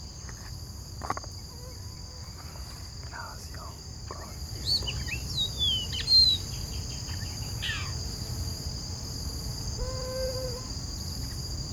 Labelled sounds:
Variable Oriole (Icterus pyrrhopterus)
- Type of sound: song
- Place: Victoria, Entre Ríos, Argentina
- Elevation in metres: 10
- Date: 2021-04-15 10:30
- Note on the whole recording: Individuo vocalizando en un parche de bosque altamente modificado de Salix humboldtiana, con un sotobosque denso de mediana altura, a 50 metros del Rio Paraná, en la islas de en frente de Rosario